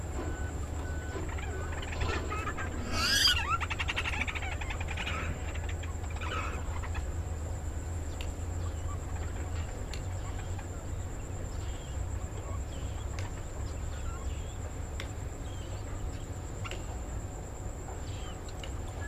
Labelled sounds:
Black Crake (Zapornia flavirostra)
- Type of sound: song
- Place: Marais lieux-dit "Brésil", Guinea
- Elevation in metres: 0
- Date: 2022-01-13 08:30